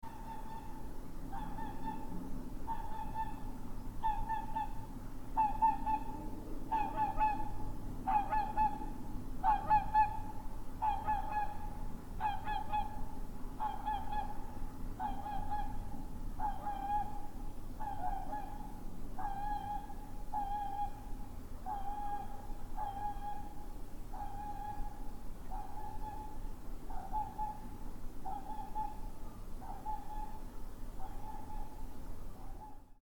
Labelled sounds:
Whooper Swan (Cygnus cygnus)
- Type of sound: flight call
- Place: Pihlajamäki, Helsinki, Uusimaa, Finland
- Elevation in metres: -40
- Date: 2023-05-19 23:49